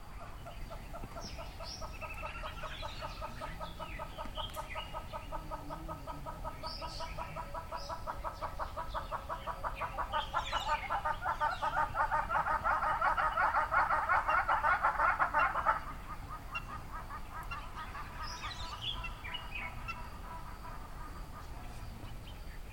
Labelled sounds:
Tanzanian Red-billed Hornbill (Tockus ruahae)
- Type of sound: call
- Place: Manyoni, Singida, Tanzania
- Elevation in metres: 1400
- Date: 2014-08-27 07:00